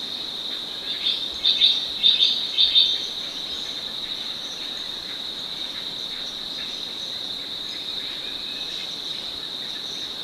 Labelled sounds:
Tanzanian Illadopsis (Illadopsis distans)